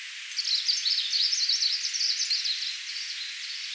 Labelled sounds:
Arctic Warbler (Phylloscopus borealis)
- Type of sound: song
- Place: Baikal Ringing Station, Tankhoy, Irkutsk, Russian Federation
- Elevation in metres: 440
- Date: 2018-06-06 11:06